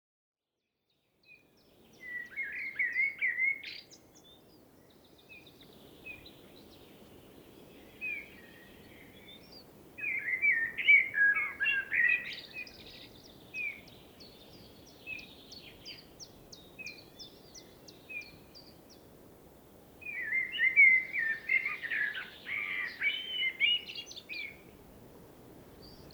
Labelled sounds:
Common Blackbird (Turdus merula)
- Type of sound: song
- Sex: male
- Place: Helgøya, Ringsaker, Hedmark, Norway
- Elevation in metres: 280
- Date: 2017-05-25 13:30